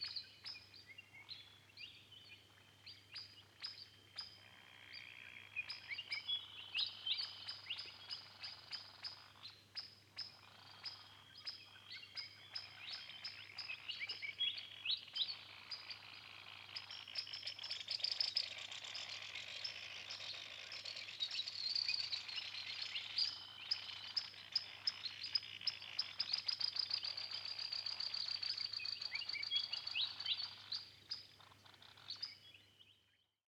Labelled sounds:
Black-fronted Dotterel (Elseyornis melanops)
- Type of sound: call